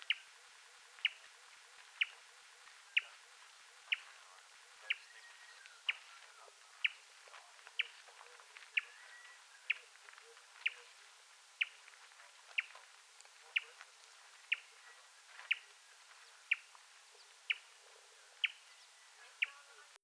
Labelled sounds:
Grey Wren-Warbler (Calamonastes simplex)
- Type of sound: song
- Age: adult
- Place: Near Ol Tukai, Amboseli National Park, Kajiado County, Kenya
- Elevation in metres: 1100
- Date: 2017-04-18 10:30
- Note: Bird singing from low bush in marshy area. Recording extracted from camera video. Amplified, background noise below 300 kHz removed, and high pass filter applied using Audacity